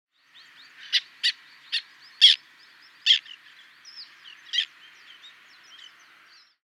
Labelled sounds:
Black-naped Tern (Sterna sumatrana)
- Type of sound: call
- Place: Ishigaki-jima, south-west coast, Japan
- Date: 2015-05-26 9:30